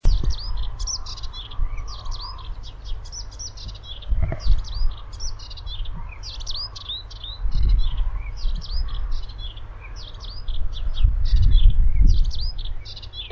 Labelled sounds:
Melodious Warbler (Hippolais polyglotta)
- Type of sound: song
- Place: Calavino (near Ponte Oliveti), Provincia di Trento, Trentino-Alto Adige, Italy
- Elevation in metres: 240
- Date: 2015-06-04 07:30